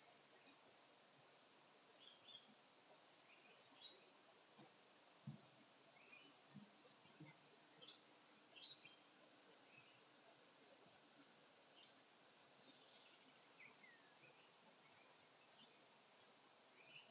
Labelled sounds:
Red-whiskered Bulbul (Pycnonotus jocosus)